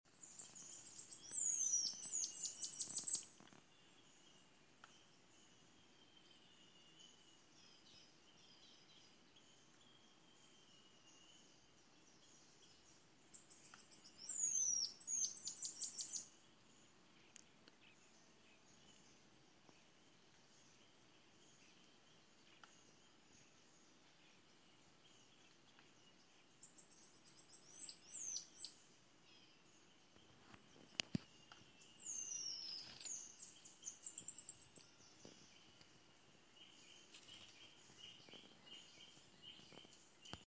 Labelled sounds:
Montane Woodcreeper (Lepidocolaptes lacrymiger)
- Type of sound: dawn song
- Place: Bellavista Cloud Forest Reserve, Ecuador
- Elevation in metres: 2200
- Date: 2020-06-03 07:16